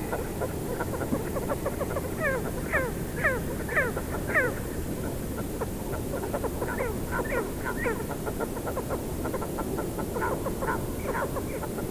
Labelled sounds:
Willow Ptarmigan (Lagopus lagopus)